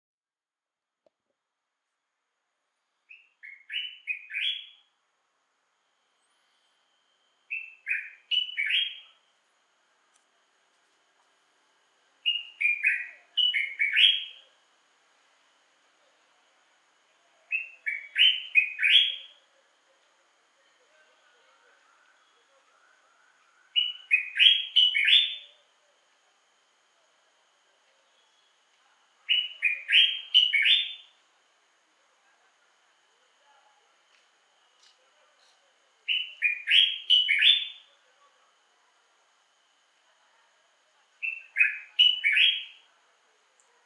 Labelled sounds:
Common Bulbul (Pycnonotus barbatus)
- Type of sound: song
- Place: Freetown, Western Area Urban, Western Area, Sierra Leone
- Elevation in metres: 10
- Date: 2023-01-19 06:14